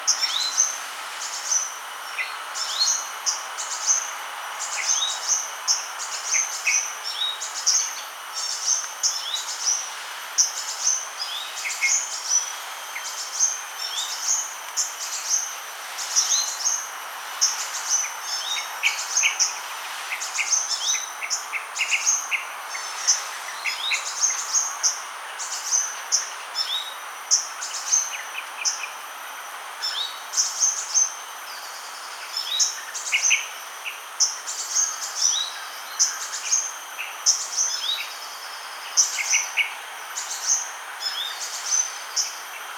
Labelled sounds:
Crimson Sunbird (Aethopyga siparaja)
- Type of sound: song
- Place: West Coast Park, Singapore
- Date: 2021-12-27 10:22
- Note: Canal beside Macs. Rare in West Coast Park